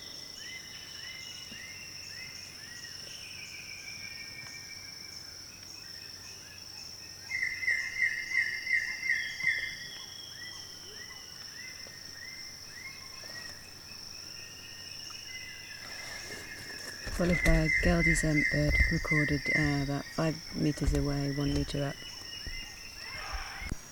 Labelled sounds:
Goeldi's Antbird (Percnostola goeldii)
- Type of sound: song